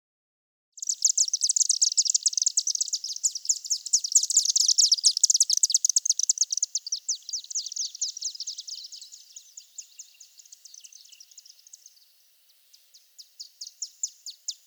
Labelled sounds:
Chimney Swift (Chaetura pelagica)
- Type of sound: flight call
- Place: Mammoth Cave National Park, Kentucky, United States
- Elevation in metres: 240
- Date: 2013-05-23 13:16
- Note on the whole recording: from two birds flying over an opening in the forest